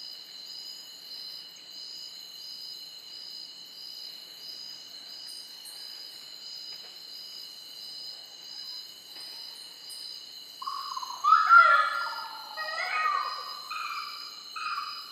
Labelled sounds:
Orange-footed Scrubfowl (Megapodius reinwardt)
- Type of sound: song